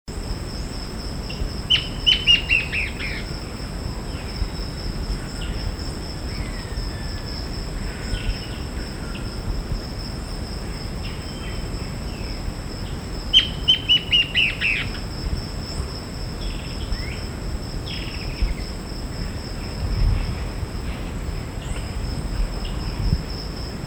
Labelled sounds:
Peruvian Warbling Antbird (Hypocnemis peruviana)
- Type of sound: song
- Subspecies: saturata
- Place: Sucumbíos: Garzacocha, Ecuador
- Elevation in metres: 190
- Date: 2007-10-06